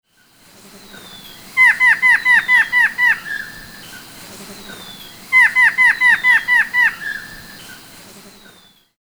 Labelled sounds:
Variable Antshrike (Thamnophilus caerulescens)
- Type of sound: canto
- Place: Restinga - entorno do Rio Preto, Itanhaem-SP, São Paulo, Brazil
- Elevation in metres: 8
- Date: 2017-07-29 08:25
- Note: remarks:Macho adulto; habitat:Restinga; recorder:Sony PCM-M10; microphone:Sennheiser ME-066; volume setting:6.; weather:Ensolarado